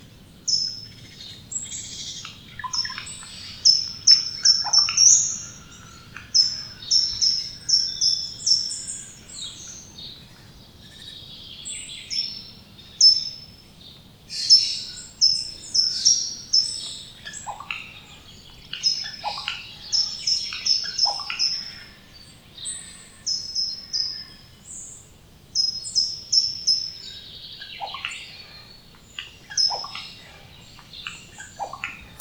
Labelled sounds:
Eurasian Jay (Garrulus glandarius)
- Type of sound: call
- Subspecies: atricapillus
- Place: Belgrad Ormanı, Istanbul, Turkey
- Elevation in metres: 90
- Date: 2019-06-12 08:00
- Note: Two birds high in the trees, in motion. This is a strange call I encountered similar calls from Hooded Crow only. Reminiscent to an icterid from the Americas